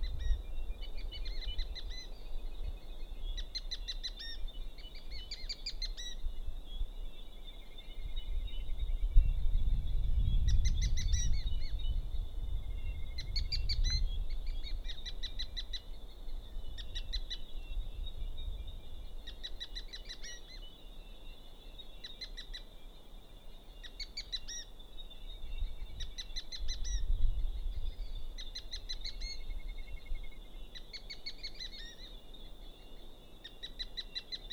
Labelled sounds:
Rusty-headed Spinetail (Synallaxis fuscorufa)
- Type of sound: song